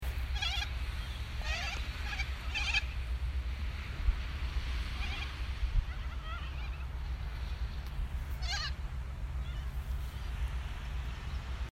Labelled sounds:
Little Corella (Cacatua sanguinea)
- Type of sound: song
- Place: Marine Tce After Douro Rd (near South Fremantle), City of Fremantle, Western Australia, Australia
- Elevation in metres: 0
- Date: 2019-12-17 07:30
- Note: Flock that had recently flown into a tree